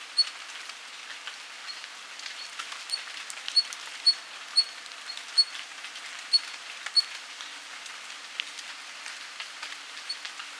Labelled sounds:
Little Pied Flycatcher (Ficedula westermanni)
- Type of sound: call